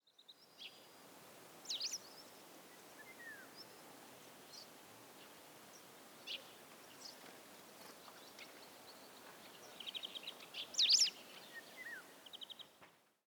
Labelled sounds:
White Wagtail (Motacilla alba)
- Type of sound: call
- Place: Gmina Narewka (near Siemianówka), Powiat hajnowski, Podlaskie, Poland
- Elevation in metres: 150
- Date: 2021-07-19 05:30